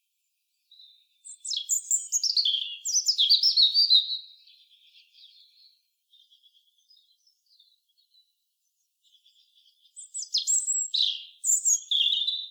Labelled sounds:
European Robin (Erithacus rubecula)
- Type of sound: song